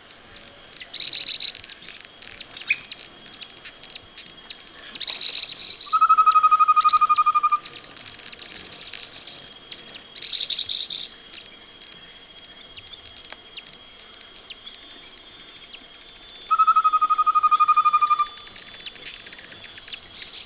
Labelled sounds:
Amazonian Pygmy Owl (Glaucidium hardyi)
- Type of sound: song